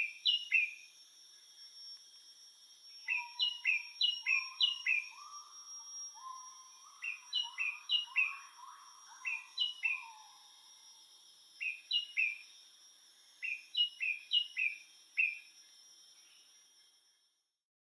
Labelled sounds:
Rufous-tailed Tailorbird (Orthotomus sericeus)
- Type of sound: song